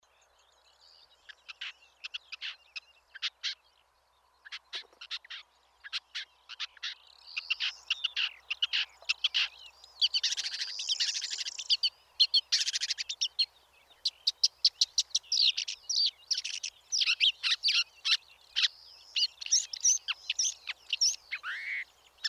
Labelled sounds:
Woodchat Shrike (Lanius senator)
- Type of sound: song
- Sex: male
- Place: Collet blanc, Ulldemolins, Priorat, Catalunya, Spain
- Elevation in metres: 750
- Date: 2019-04-17 09:00
- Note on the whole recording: Male perched on the top of a pine. This recording starts with quite good mimicry of Alectoris rufa . Windy day